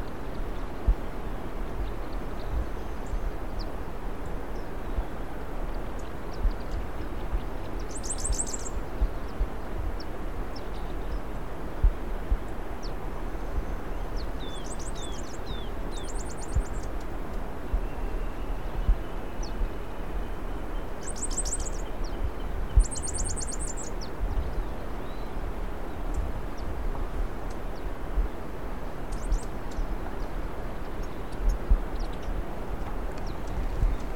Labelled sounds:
Rusty Flowerpiercer (Diglossa sittoides)